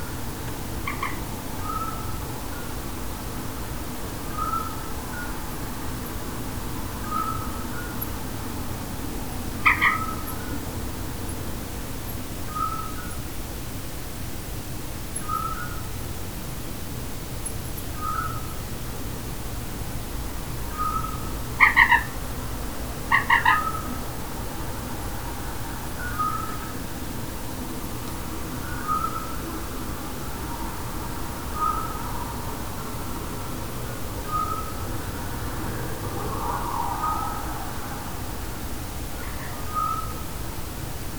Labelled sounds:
Common Moorhen (Gallinula chloropus)
- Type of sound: nocturnal flight call